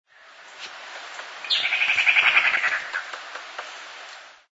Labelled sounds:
Hispaniolan Lizard Cuckoo (Coccyzus longirostris)
- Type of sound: call
- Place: Puerto Escondido (Rabo de Gato Trail), Dominican Republic
- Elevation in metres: 390
- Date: 2009-04-22
- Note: not the best recording since this was taken from the background of another recording